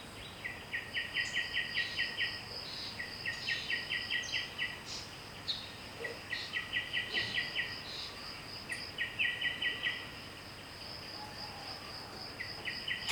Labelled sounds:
Pin-striped Tit-Babbler (Mixornis gularis)
- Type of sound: song